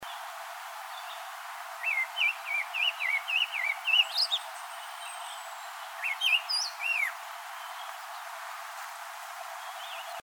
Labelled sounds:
Great Thrush (Turdus fuscater)
- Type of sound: song
- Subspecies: quindio
- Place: Planada de las Diglossas, Colombia
- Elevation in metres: 2000
- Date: 2021-03-21 09:00